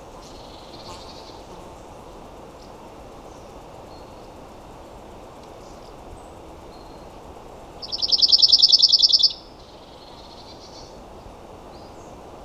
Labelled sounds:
Cirl Bunting (Emberiza cirlus)
- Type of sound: song